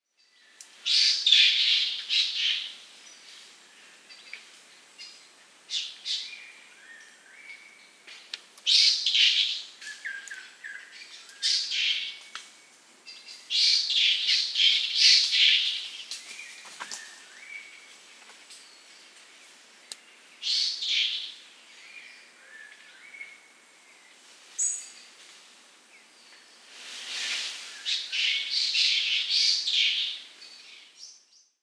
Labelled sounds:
Pin-striped Tit-Babbler (Mixornis gularis)
- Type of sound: call
- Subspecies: connectens
- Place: Ko Tarutao, Tarutao National Marine Park, Thailand
- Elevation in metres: 60
- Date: 2016-04-17 09:00